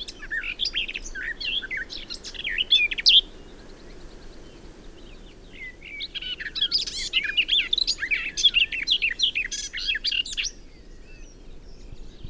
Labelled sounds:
Garden Warbler (Sylvia borin)
- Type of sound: song